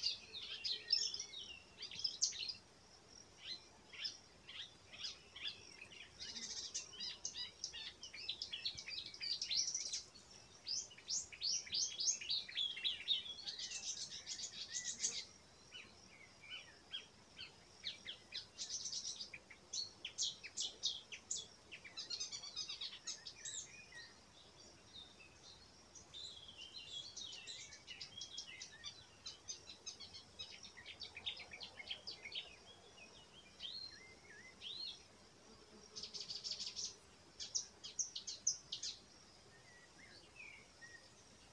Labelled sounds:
Marsh Warbler (Acrocephalus palustris)
- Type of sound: song